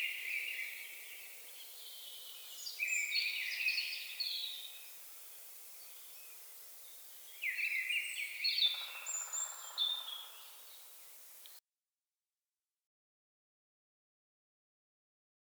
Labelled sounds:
Mistle Thrush (Turdus viscivorus)
- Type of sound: song